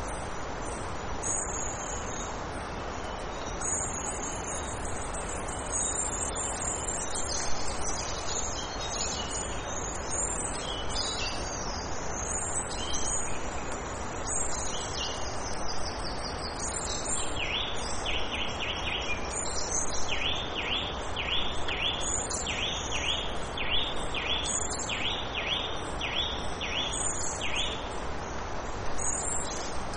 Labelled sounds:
Ochre-breasted Tanager (Chlorothraupis stolzmanni)